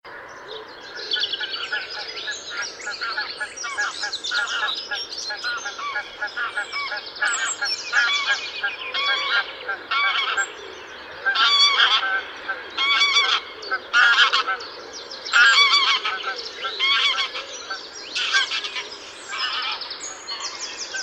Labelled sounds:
Greylag Goose (Anser anser)
- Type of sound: flight call
- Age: adult
- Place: Geel, Antwerpen, Vlaanderen, Belgium
- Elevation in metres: 20
- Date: 2020-05-03 07:00